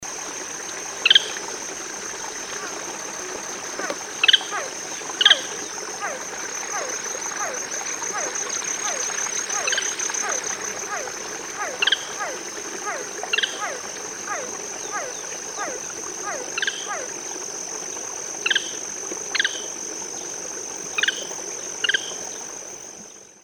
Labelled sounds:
Blackish Rail (Pardirallus nigricans)
- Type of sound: Call
- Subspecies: nigricans
- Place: Intervales State Park. Bocanha and Lageado, Brazil
- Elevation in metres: 800
- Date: 2003-02-13 18:18